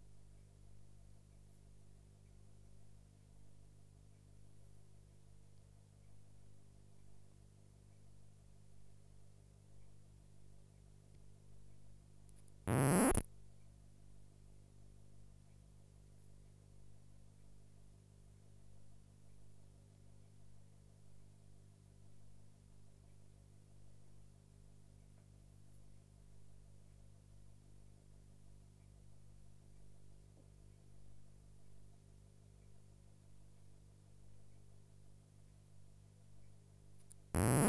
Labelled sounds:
Poecilimon lodosi
- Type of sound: calling song